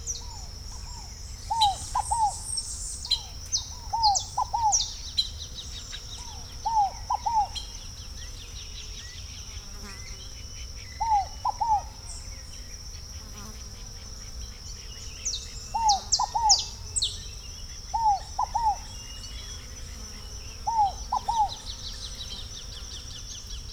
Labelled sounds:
Scaled Dove (Columbina squammata)
- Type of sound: song